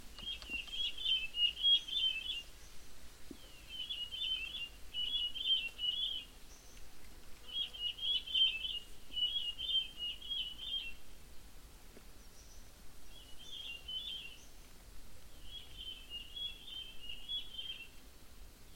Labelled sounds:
Archer's Ground Robin (Cossypha archeri)
- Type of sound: song
- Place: Bufumbira (near Bwanjebe), Wilaya ya Kisoro, Mkoa wa Magharibi, Uganda
- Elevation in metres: 2600
- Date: 2005-11-22 11:00